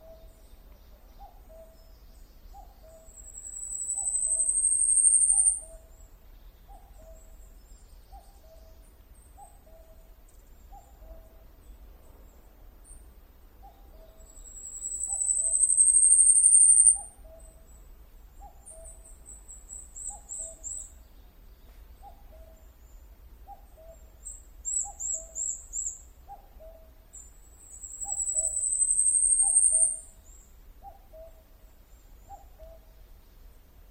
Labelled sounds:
Asian Stubtail (Urosphena squameiceps)
- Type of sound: song
- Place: West Daejeon, South Korea
- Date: 2011-06-03 09:14